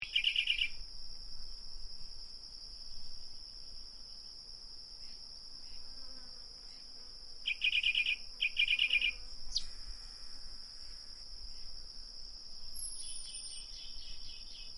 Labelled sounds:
Woodpecker Finch (Camarhynchus pallidus)
- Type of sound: song
- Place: Los Gemelos, Santa Cruz, Galapagos, Ecuador
- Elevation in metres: 605
- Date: 2011-04-02 07:57